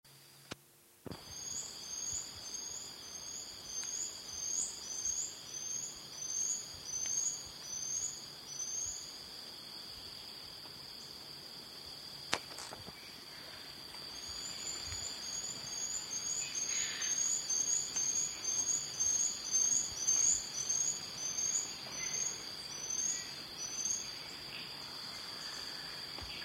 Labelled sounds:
Moustached Puffbird (Malacoptila mystacalis)
- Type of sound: song
- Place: RNA Reinita Cielo Azul, San Vicente de Chucuri, Santander, Colombia
- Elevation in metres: 1700
- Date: 2007-04-29